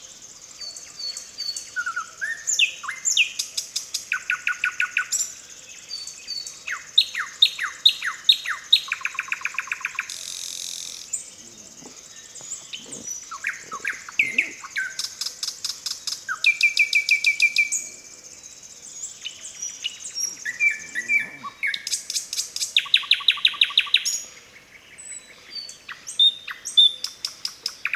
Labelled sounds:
Thrush Nightingale (Luscinia luscinia)
- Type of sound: song